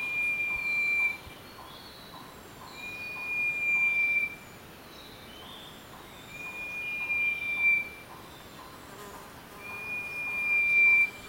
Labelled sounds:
Winifred's Warbler (Scepomycter winifredae)
- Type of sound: song